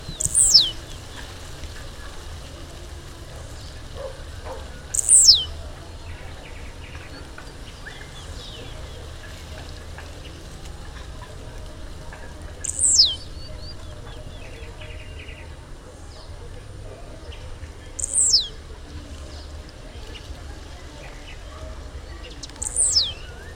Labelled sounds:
Blue-black Grassquit (Volatinia jacarina)
- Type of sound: song
- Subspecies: splendens
- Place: Chiquilá, Lázaro Cárdenas Municipality, Quintana Roo, Mexico
- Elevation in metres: 0
- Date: 2018-08-03 19:00